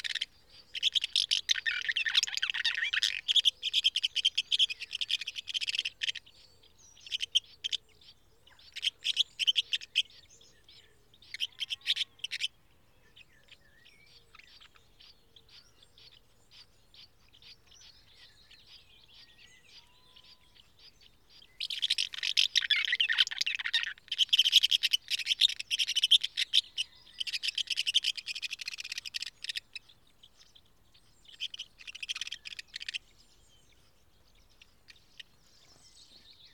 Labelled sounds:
Common House Martin (Delichon urbicum)
- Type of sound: song